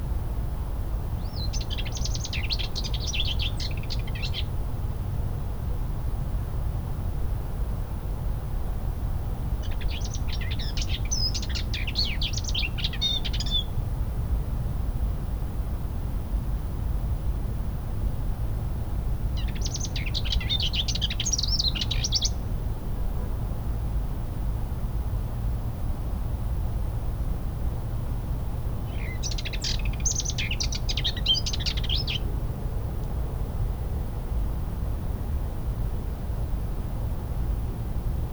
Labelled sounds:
Eastern Subalpine Warbler (Curruca cantillans)
- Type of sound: song